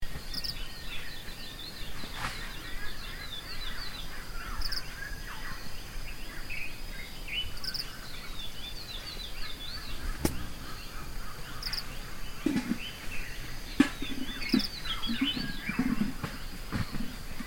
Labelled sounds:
Black-and-white-casqued Hornbill (Bycanistes subcylindricus)
- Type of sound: song
- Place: Mbam et Djerem National Park, island near second camp, riparian vegetation., Cameroon
- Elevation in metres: 750
- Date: 2019-03-06 07:00
- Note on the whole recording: Two males heard flying over Sanaga river, very common species in the park. Recording distance was 25 meters